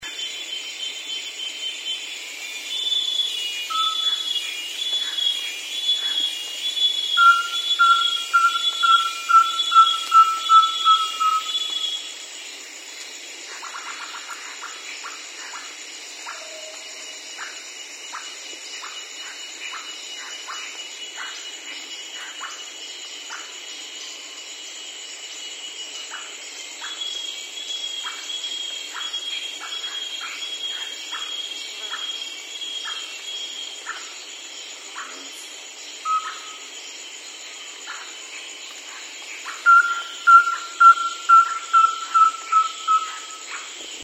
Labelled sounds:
Rusty-belted Tapaculo (Liosceles thoracicus)
- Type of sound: song
- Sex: male
- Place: Itaituba, Para, Brazil
- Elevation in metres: 70
- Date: 2012-07-26 08:00